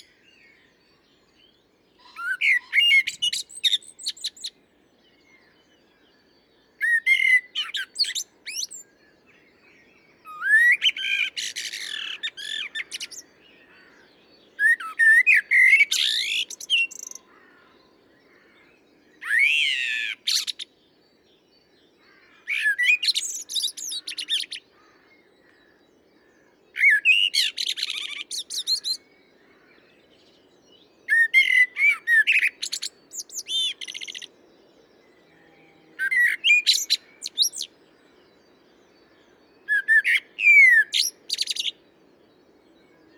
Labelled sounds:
Common Blackbird (Turdus merula)
- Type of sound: song